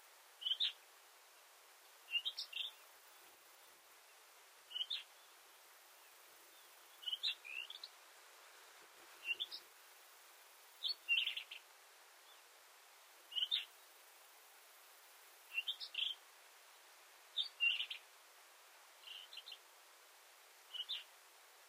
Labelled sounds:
Rufous-tailed Scrub Robin (Cercotrichas galactotes)
- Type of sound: song